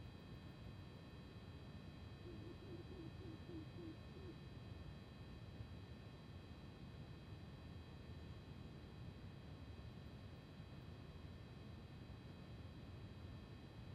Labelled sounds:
Spectacled Imperial Pigeon (Ducula perspicillata)
- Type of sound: song